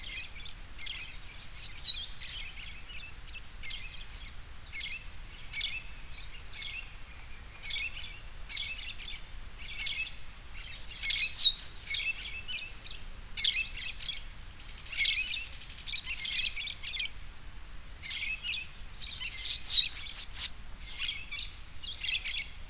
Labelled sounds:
Golden-crowned Warbler (Basileuterus culicivorus)
- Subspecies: azarae